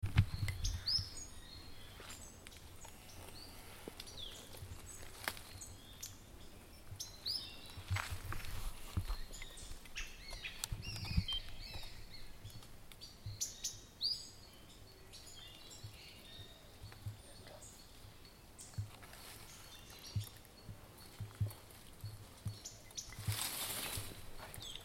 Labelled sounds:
White-winged Tanager (Piranga leucoptera)
- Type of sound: song
- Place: Comunidad indigena de Yurumutu, Venezuela
- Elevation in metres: 1800
- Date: 2018-02-14 11:00
- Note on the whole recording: Grabación realizada en cafetal de sombra